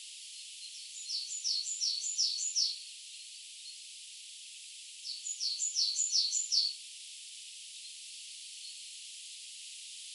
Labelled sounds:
Coal Tit (Periparus ater)
- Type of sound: song